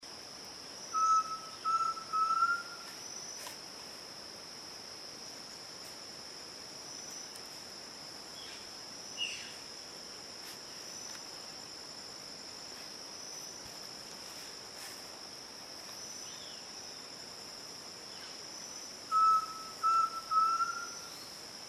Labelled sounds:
Undulated Tinamou (Crypturellus undulatus)
- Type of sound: song
- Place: San Martín, Meta, Colombia
- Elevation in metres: 420
- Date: 2013-09-15 18:00